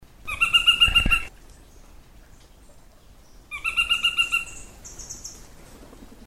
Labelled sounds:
Narino Tapaculo (Scytalopus vicinior)
- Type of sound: song
- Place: Distrito Metropolitano de Quito, Pichincha, Ecuador
- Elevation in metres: 1900
- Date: 2012-12-11 07:00